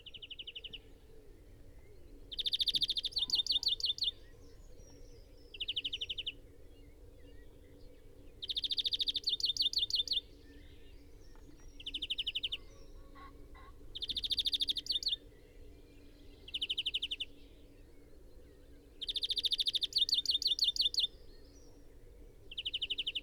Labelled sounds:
European Greenfinch (Chloris chloris)
- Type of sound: song
- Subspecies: harrisoni
- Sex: male
- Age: adult
- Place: Ryedale District (near Helperthorpe), North Yorkshire, England, United Kingdom
- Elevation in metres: 80
- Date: 2020-04-04 06:19
- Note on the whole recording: Greenfinch song ... dpa 4060s in parabolic to MixPre3 ... not filtered ... background noise